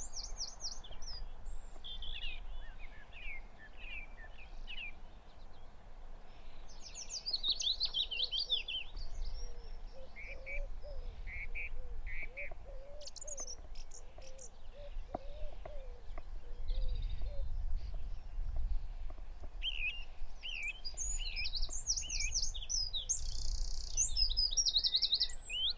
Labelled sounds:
Willow Warbler (Phylloscopus trochilus)
- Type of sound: song